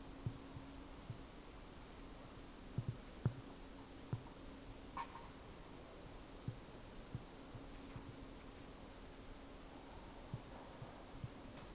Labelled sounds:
Great Green Bush-cricket (Tettigonia viridissima)
- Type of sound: calling song